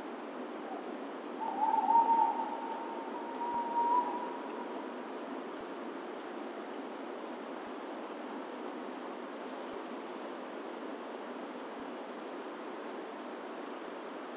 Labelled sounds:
Tawny Owl (Strix aluco)
- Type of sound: call